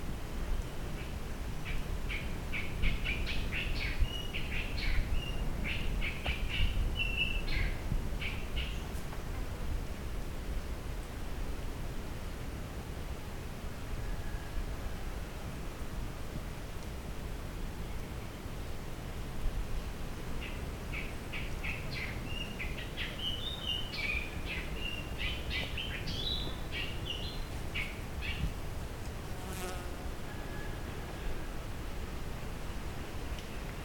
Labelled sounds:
Cook Reed Warbler (Acrocephalus kerearako)
- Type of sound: song
- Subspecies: kerearako
- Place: Tamarua Village, Puna Tamarua, Mangaia, Cook Islands, New Zealand
- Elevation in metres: 30
- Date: 2017-03-13 12:30
- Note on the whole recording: Singing from brush just outside village